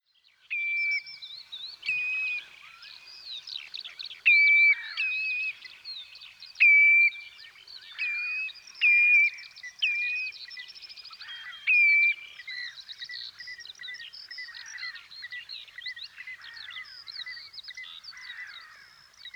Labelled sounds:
Common Redshank (Tringa totanus)
- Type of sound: call, song
- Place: Tullgarnsnäs, Hölö, Södermanland, Sweden
- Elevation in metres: 0
- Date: 2020-04-11 06:36
- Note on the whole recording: Pasture close to a shallow sea bay. Two birds calling from the ground Recorded: Other distinguishable species: • Northern Lapwing, Vanellus vanellus, song, at 0:02.5 (vaguely) • Eurasian Skylark, Alauda arvensis, song, at e.g. 0:12.4 • Black-headed Gull, Chroicocephalus ridibundus, call, krreearr, at 0:17.9 • Great Spotted Woodpecker Dendrocopos major, drumming, at 1:11.8 (vaguely) Recording equipment: • Dodotronic Hi-sound Stereo AOL Parabolic Microphone • Zoom H5 recorder